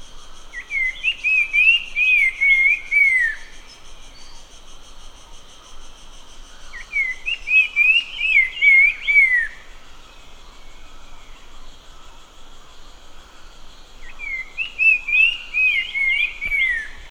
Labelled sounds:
Red-faced Liocichla (Liocichla phoenicea)
- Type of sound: song